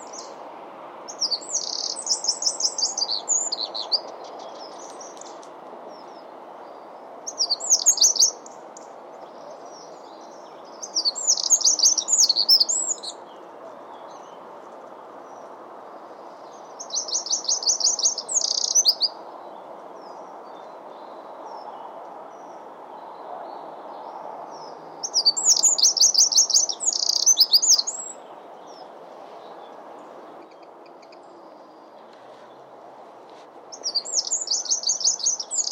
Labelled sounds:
Eurasian Wren (Troglodytes troglodytes)
- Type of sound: song